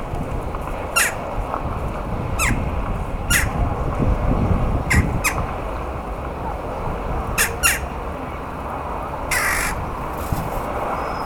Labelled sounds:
Western Jackdaw (Coloeus monedula)
- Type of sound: song